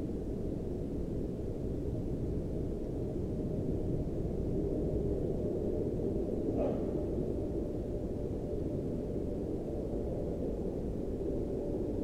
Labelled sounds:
Ural Owl (Strix uralensis)